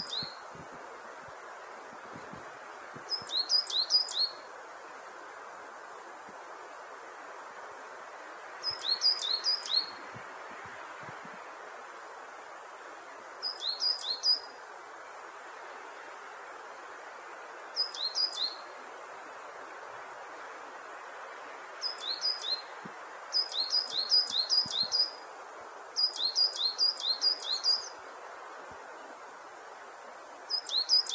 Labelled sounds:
Coal Tit (Periparus ater)
- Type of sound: call